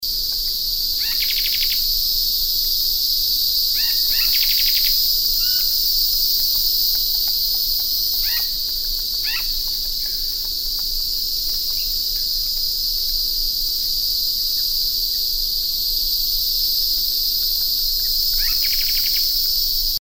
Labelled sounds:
Cinereous Antshrike (Thamnomanes caesius)
- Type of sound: three different calls
- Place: Estação Ecológica de Murici, Alagoas, Brazil
- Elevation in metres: 110
- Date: 2004-03-21 09:21